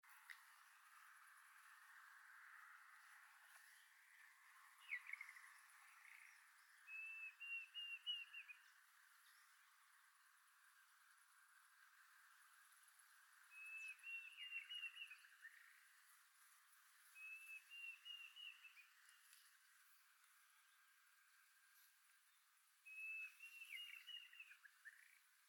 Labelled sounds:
Diederik Cuckoo (Chrysococcyx caprius)
- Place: City of Cape Town (near Cape Town), City of Cape Town Metropolitan Municipality, Western Cape, South Africa
- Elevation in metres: 10
- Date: 2023-12-16 09:30